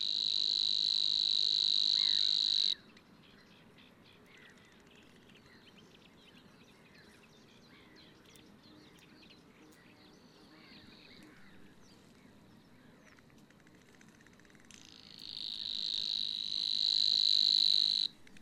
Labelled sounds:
Savi's Warbler (Locustella luscinioides)
- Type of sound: song